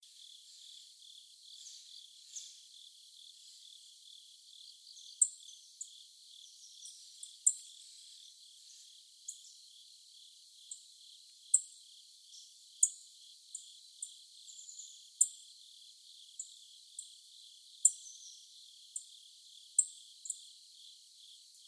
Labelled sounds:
Yellow-throated Bunting (Emberiza elegans)
- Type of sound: call
- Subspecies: elegans
- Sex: male
- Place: Pohang-si, Gyeongsangbuk-do, South Korea
- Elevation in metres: 50
- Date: 2014-09-11 08:00